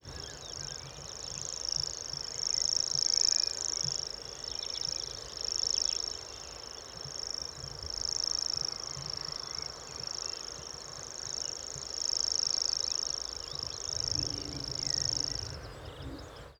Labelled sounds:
Common Grasshopper Warbler (Locustella naevia)
- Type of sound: song
- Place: Annaloughan Loop Walk (near Upper Jenkinstown), Louth, County Louth, Ireland
- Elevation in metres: 200
- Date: 2023-05-21 09:30